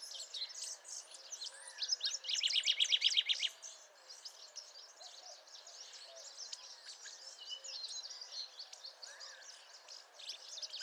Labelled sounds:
Indigo Bunting (Passerina cyanea)
- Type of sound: song